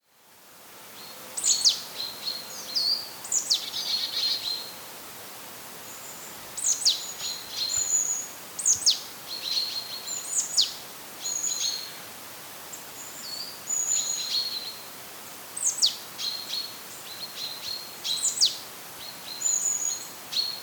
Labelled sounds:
Marsh Tit (Poecile palustris)
- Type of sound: call, song
- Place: Ripe di Civitella, TE, Italy
- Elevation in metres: 700
- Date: 2016-10-22 12:30